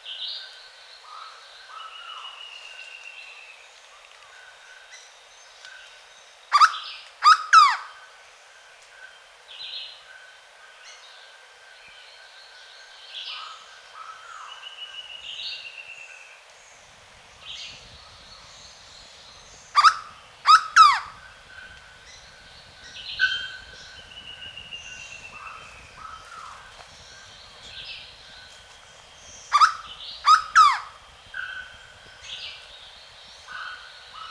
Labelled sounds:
Hooded Berryeater (Carpornis cucullata)
- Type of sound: song